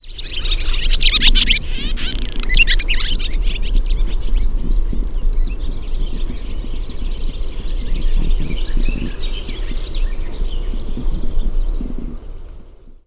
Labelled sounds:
Barn Swallow (Hirundo rustica)
- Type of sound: call, song
- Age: adult
- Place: Bergaholm, Salem Municipality, Stockholms län, Sweden
- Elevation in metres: 30
- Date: 2020-05-29 11:30